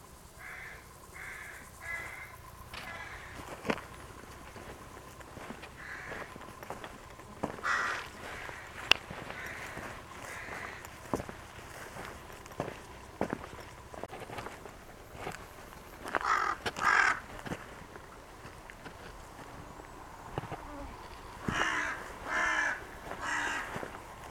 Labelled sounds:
Carrion Crow (Corvus corone)
- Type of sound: call